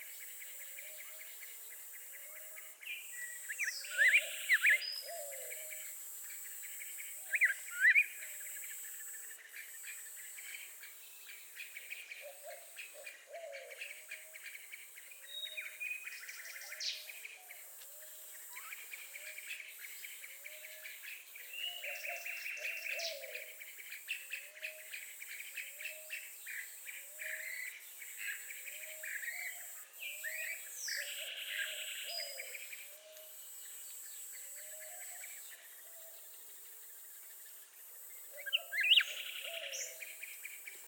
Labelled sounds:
Yellow Grosbeak (Pheucticus chrysopeplus)
- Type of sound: song